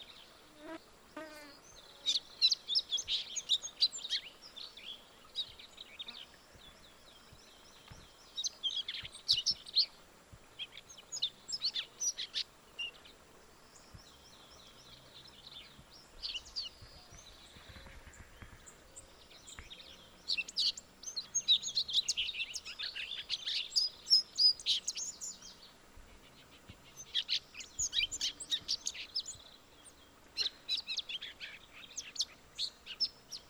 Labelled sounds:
Song Sparrow (Melospiza melodia)
- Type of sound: subsong